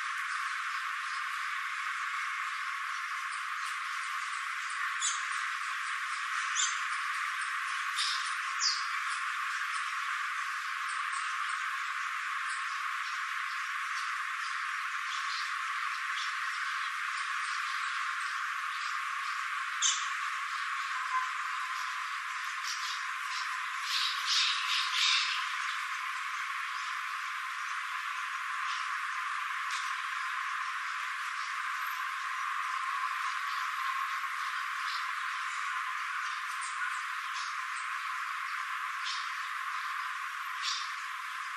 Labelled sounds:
Common House Martin (Delichon urbicum)